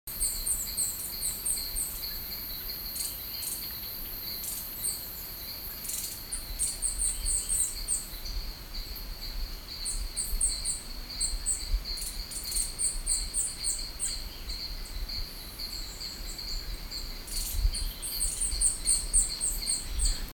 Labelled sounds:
Grey-crowned Tetraka (Xanthomixis cinereiceps)
- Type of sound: call
- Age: adult, juvenile
- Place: Vohiparara Section, Ranomafana National Park, Madagascar
- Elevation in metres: 1100
- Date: 2021-01-14 08:15